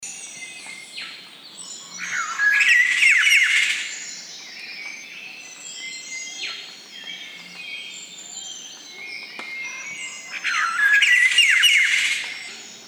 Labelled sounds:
Malia (Malia grata)
- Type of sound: song
- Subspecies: stresemanni
- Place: Sulawesi, Lore Lindu, Danau Tambing, Indonesia
- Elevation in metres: 1700
- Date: 2014-10-03 05:52
- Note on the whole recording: I don't really know if this is technically a song, or just calls. This type of vocalisation is the normal one heard, made when they are foraging in small, dispersed groups. One of the birds in the same group as XC203867, or perhaps the same bird